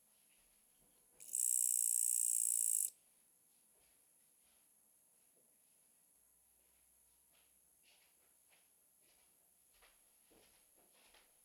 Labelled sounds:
Heath Bushcricket (Gampsocleis glabra)
- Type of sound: rivalry song